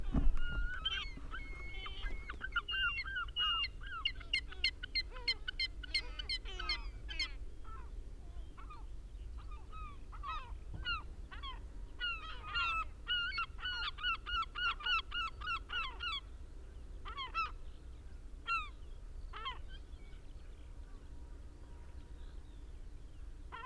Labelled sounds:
European Herring Gull (Larus argentatus)
- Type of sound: call, flight call
- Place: Ryedale District (near Helperthorpe), North Yorkshire, England, United Kingdom
- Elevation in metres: 90
- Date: 2021-03-24 08:05